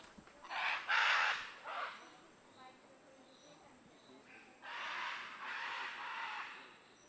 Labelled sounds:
Scarlet Macaw (Ara macao)
- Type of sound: call
- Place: Cerro Lodge, Tarcoles, Puntarenas, Costa Rica
- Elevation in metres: 70
- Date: 2018-12-03 10:00
- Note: Unedited recording. ME66+H5N